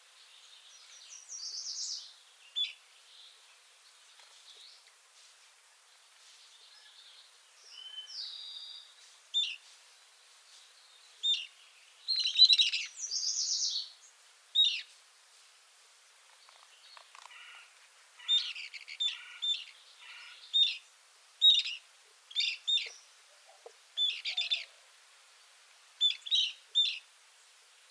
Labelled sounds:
Northern Beardless Tyrannulet (Camptostoma imberbe)
- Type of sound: call